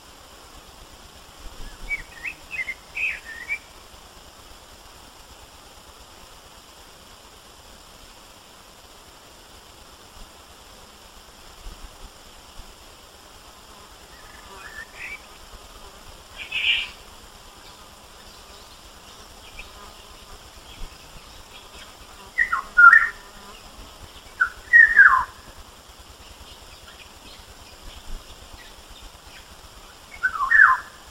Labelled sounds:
Eurasian Golden Oriole (Oriolus oriolus)
- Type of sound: song